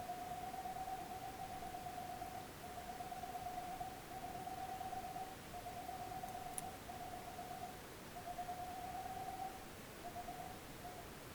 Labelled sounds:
Boreal Owl (Aegolius funereus)
- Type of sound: song